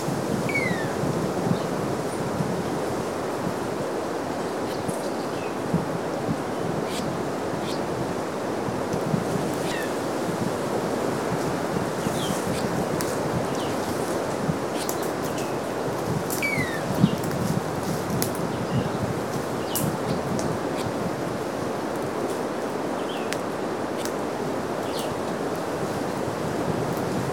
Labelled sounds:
Noronha Elaenia (Elaenia ridleyana)
- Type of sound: call
- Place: Fernando de Noronha, Pernambuco, Brazil
- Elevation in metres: 50
- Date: 2018-08-07 09:00
- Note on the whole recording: In 6-m tall quite dense woodland; bird was in heavy moult